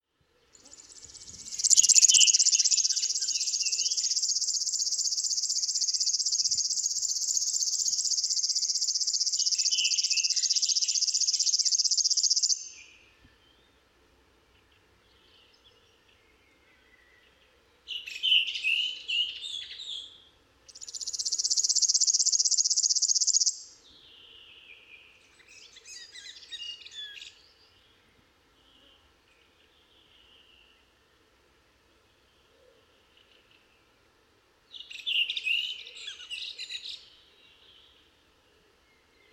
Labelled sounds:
River Warbler (Locustella fluviatilis)
- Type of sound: song
- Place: RC-flygfältet, Vännäs Municipality, Västerbottens län, Sweden
- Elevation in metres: 80
- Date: 2020-06-15 21:00